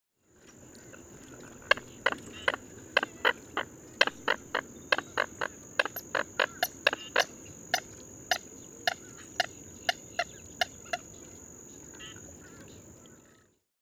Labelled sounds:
American Coot (Fulica americana)
- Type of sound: call
- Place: Viera Wetlands, Florida, United States
- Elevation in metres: 10
- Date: 2013-12-01 09:27
- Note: not seen calling among about twenty coots feeding in marsh